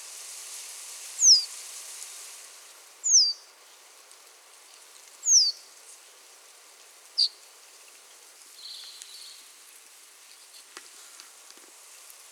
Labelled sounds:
Common Reed Bunting (Emberiza schoeniclus)
- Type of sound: song